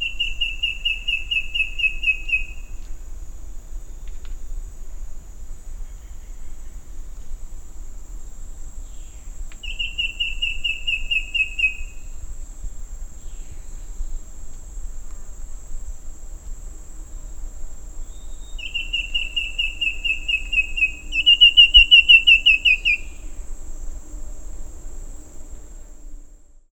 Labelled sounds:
Allpahuayo Antbird (Percnostola arenarum)
- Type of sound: song